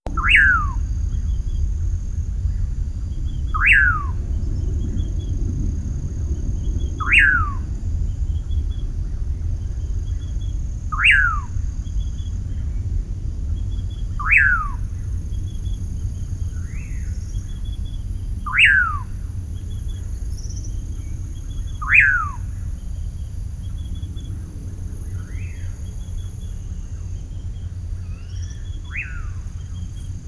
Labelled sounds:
Pauraque (Nyctidromus albicollis)
- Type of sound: song
- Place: Finca Bayano (La Jagua Marsh), Panama
- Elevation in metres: 0
- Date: 2018-01-12 06:08